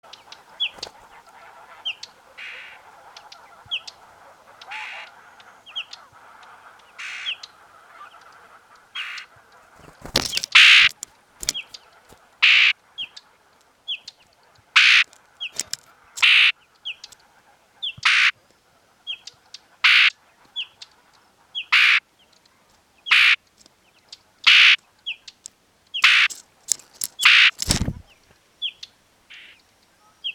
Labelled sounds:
Common Whitethroat (Curruca communis)
- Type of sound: alarm call
- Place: Kozlovskiy rayon, Chuvashia, Russian Federation
- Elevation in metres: 50
- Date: 2015-07-18 15:30